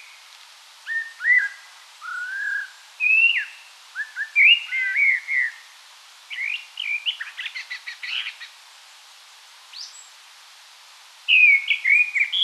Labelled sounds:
Chinese Thrush (Turdus mupinensis)
- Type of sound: song